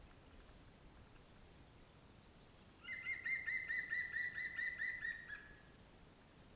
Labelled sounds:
European Green Woodpecker (Picus viridis)
- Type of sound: call
- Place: Gmina Góra (near Radosław), górowski, Dolnośląskie, Poland
- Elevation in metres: 80
- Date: 2021-04-04 14:12
- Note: Small tree group (mainly poplar) in the small river valley surrounded by meadows. Recorder Zoom H1n. No edit